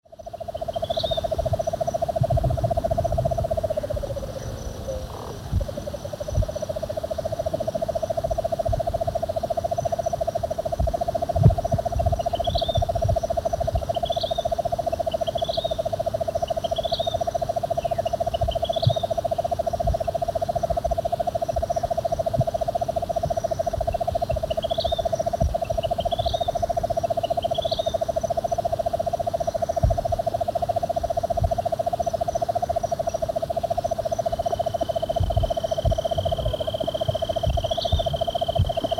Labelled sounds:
Lesser Nighthawk (Chordeiles acutipennis)
- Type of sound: song
- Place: Cajamarca: 3-4 km S Bagua Chica near Jaen, Peru
- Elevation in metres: 690
- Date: 2003-06-26 06:00